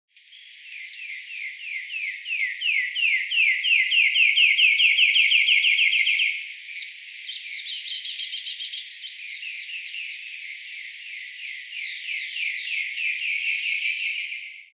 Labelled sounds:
Carmiol's Tanager (Chlorothraupis carmioli)
- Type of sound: song
- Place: Omar Torrijos N.P., El Cope, Cocle province, Panama
- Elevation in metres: 1000
- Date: 2005-05-01